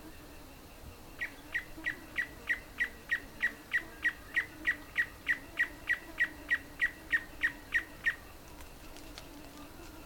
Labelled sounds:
Southern White-fringed Antwren (Formicivora grisea)